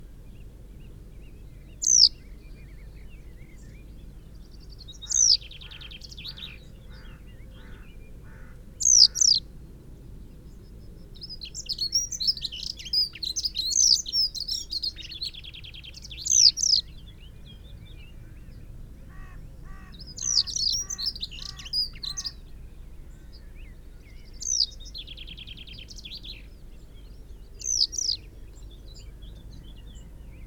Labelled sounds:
Western Yellow Wagtail (Motacilla flava)
- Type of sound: call
- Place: Ryedale District (near Helperthorpe), North Yorkshire, England, United Kingdom
- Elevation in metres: 80
- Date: 2018-05-31 07:04